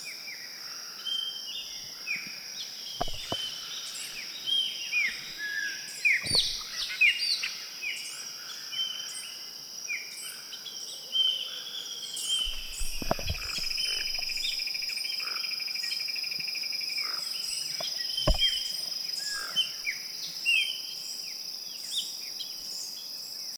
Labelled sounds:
Chopi Blackbird (Gnorimopsar chopi)